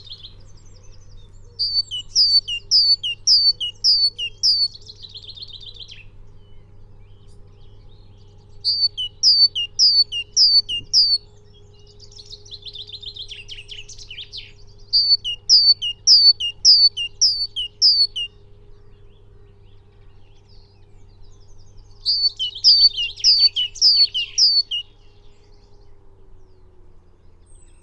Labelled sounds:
Great Tit (Parus major)
- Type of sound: song
- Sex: male
- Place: Ryedale District (near Helperthorpe), North Yorkshire, England, United Kingdom
- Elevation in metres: 80
- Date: 2014-03-24 06:24
- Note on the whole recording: Great tit song ... not filtered ... parabolic ... traffic noise